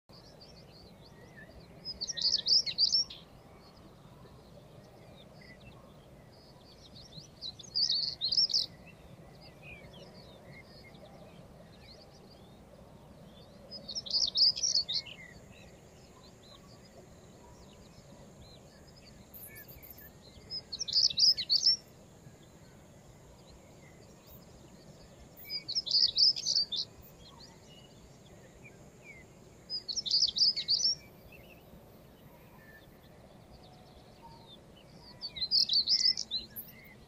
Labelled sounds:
European Stonechat (Saxicola rubicola)
- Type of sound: song
- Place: Dahme-Spreewald (near Heidesee), Brandenburg, Germany
- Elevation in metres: 40
- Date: 2018-06-12 03:50